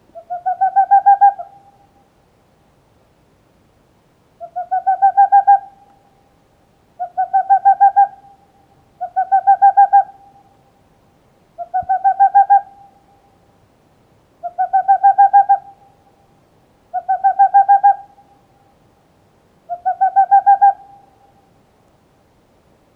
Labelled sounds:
Boreal Owl (Aegolius funereus)
- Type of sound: song